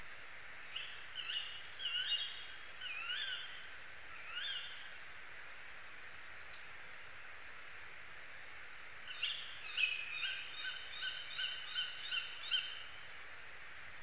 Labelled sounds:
Tawny Owl (Strix aluco)
- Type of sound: call
- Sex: female
- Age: adult
- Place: Bieszczadzki PN, Nasiczne, Carphatian Mountains, Poland
- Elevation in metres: 700
- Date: 2020-05-25 23:15
- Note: mixed forest near the stream, automatic recorder